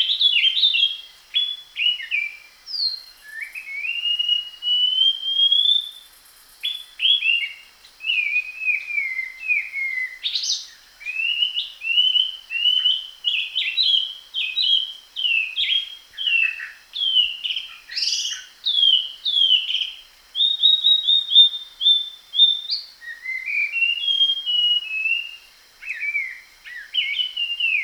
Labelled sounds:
Grey-winged Robin-Chat (Cossypha polioptera)
- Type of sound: song